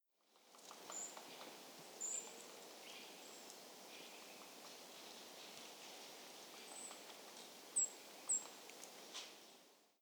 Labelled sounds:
Eurasian Treecreeper (Certhia familiaris)
- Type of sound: call
- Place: Roquefixade, Ariège, Occitanie, France
- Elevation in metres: 850
- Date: 2020-02-02 11:00